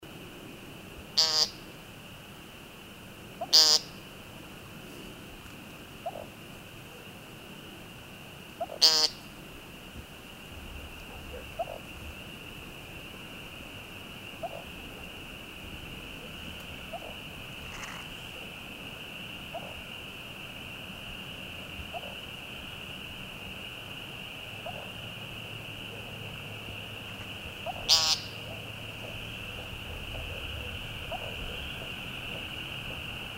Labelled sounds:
American Woodcock (Scolopax minor)
- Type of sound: song
- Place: Forks of the River, Knoxville, Tennessee, United States
- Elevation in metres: 150
- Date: 2012-03-13
- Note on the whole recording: Part three of four in a 10 minute series, same bird as XC96743 hickup then a series of Peents as it moved about the lek